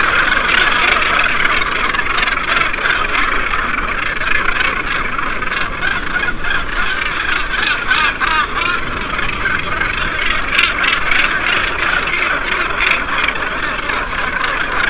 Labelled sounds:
Northern Gannet (Morus bassanus)